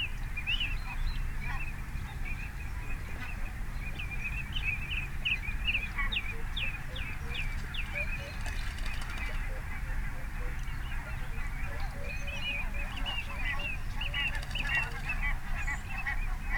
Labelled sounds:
Song Thrush (Turdus philomelos)
- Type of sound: song